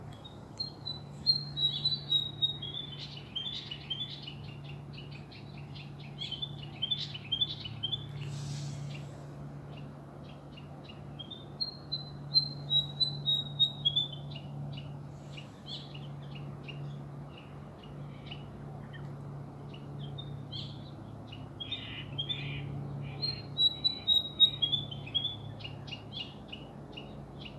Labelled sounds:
Northern Fantail (Rhipidura rufiventris)
- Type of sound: song
- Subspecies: isura
- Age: adult
- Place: Moth Block (Casuarina Coastal Reserve Land Care Group) (near Tiwi), Darwin Municipality, Northern Territory, Australia
- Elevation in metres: 10
- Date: 2022-05-25 07:36
- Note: song of high pitched piping notes interspersed with harsh 'chh' notes